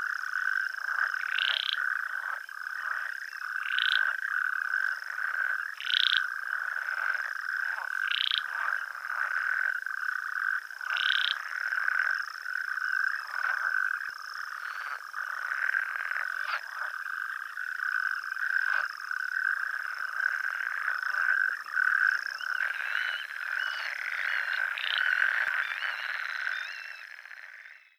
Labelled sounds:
Baillon's Crake (Zapornia pusilla)
- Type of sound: song